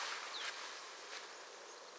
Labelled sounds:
Common Reed Bunting (Emberiza schoeniclus)
- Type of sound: flight call
- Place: National Nature Reserve of the Somme (near Saint-Quentin-en-Tourmont), Somme, Hauts-de-France, France
- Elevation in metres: 10
- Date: 2022-10-22 09:00
- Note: Id certainty 80%